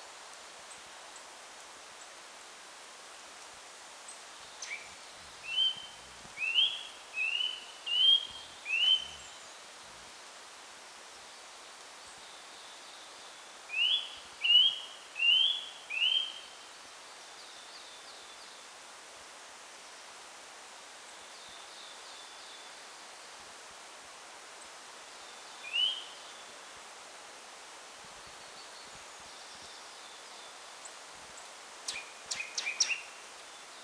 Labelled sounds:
Eurasian Nuthatch (Sitta europaea)